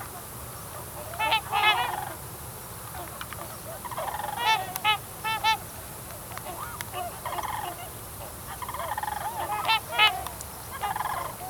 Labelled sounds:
Trumpeter Swan (Cygnus buccinator)
- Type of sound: call